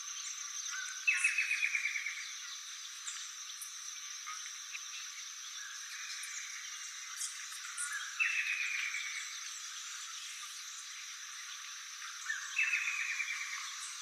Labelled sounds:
Blackish Antbird (Cercomacroides nigrescens)
- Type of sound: song
- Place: Above Afluentes, San Martin, Peru
- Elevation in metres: 1460
- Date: 2006-09-24 13:30